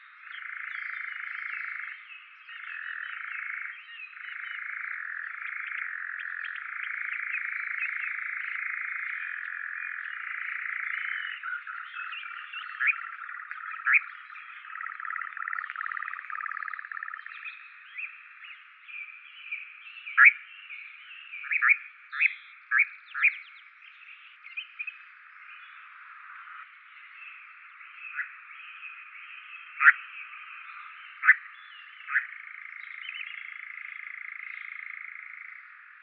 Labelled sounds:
European Nightjar (Caprimulgus europaeus)
- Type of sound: flight call, song
- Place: Fontaine-le-Comte, Vienne, Nouvelle-Aquitaine, France
- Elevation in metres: 140
- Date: 2020-05-23 21:55